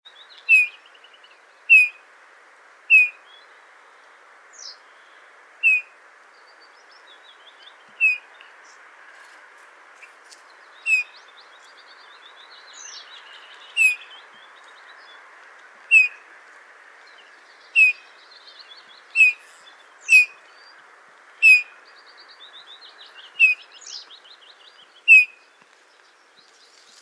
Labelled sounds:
Eurasian Bullfinch (Pyrrhula pyrrhula)
- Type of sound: call
- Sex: male
- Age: adult
- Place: Lierne, Trøndelag, Norway
- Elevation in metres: 400
- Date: 2020-06-19 18:40